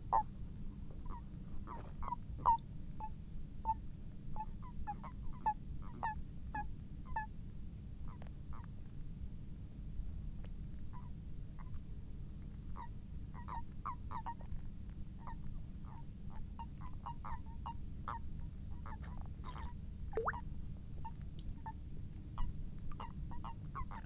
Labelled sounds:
Common Toad (Bufo bufo)
- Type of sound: advertisement call